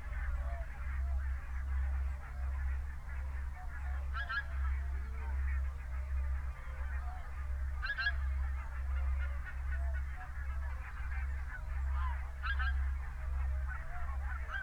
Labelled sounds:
Barnacle Goose (Branta leucopsis)